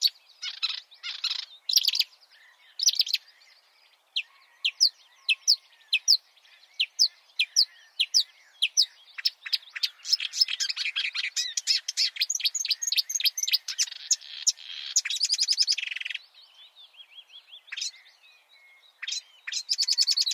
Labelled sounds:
Marsh Warbler (Acrocephalus palustris)
- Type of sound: song